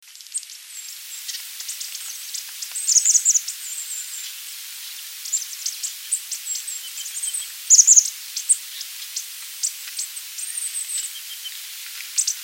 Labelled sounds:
Chestnut-backed Chickadee (Poecile rufescens)
- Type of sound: call
- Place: Fort Stevens SP (Coffenbury Lake), Clatsop County, Oregon, United States
- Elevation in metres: 10
- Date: 2019-02-25 16:25